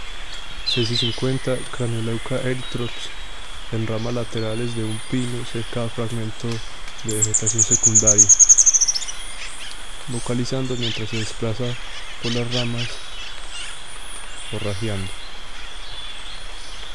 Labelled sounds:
Red-faced Spinetail (Cranioleuca erythrops)